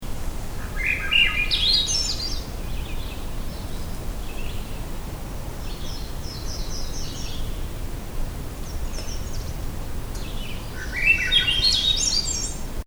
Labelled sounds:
Swainson's Thrush (Catharus ustulatus)
- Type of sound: song
- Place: Sioux Lookout, Kenora District, Ontario, Canada
- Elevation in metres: 380
- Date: 2014-07-17 06:30
- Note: Swainson's Thrush, fairly close to the road and providing excellent snr, so I recorded it. A few other distant sounds unidentified. Bird in spruce bog; dominant trees birches or alders and Black Spruces